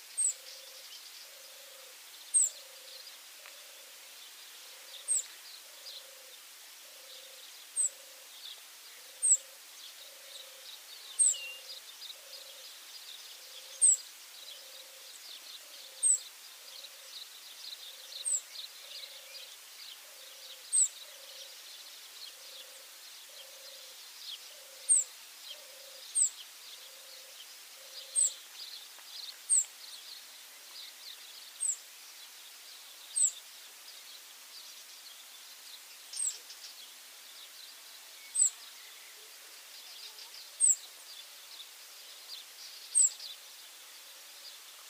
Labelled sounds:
Rock Bunting (Emberiza cia)
- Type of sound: alarm call